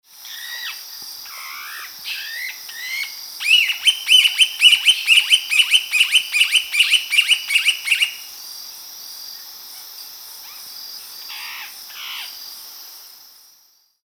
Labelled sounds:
Buff-bellied Puffbird (Notharchus swainsoni)
- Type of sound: song
- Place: RPPN Serra Bonita, Camacan, Bahia., Brazil
- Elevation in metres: 850
- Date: 2017-05-08 08:00